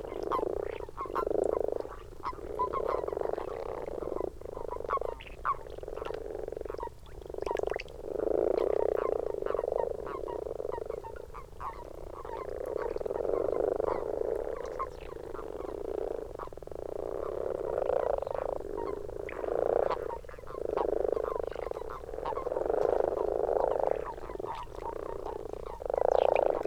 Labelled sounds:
Common Frog (Rana temporaria)
- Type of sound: advertisement call